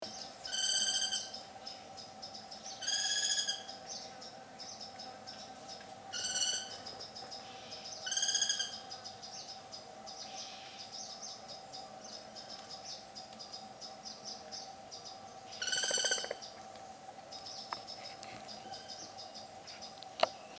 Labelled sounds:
Greater Flameback (Chrysocolaptes guttacristatus)
- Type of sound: call
- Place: Netravali WLS, India
- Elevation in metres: 380
- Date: 2017-02-01 14:30